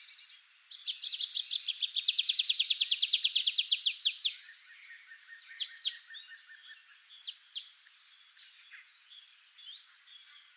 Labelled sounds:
Tree Pipit (Anthus trivialis)
- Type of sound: song